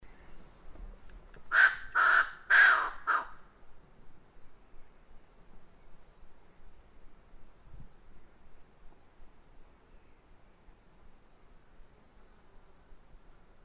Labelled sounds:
Koklass Pheasant (Pucrasia macrolopha)
- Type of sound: song
- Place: Lishan NNR - high elevation, China
- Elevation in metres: 2000
- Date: 2023-06-29 05:30